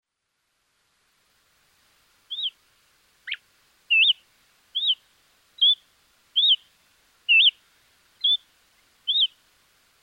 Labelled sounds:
Yellow-bridled Finch (Melanodera xanthogramma)
- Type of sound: song
- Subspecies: barrosi
- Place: Refugio Otto Mailing (Parque Nacional Nahuel Huapi), Rio Negro, Argentina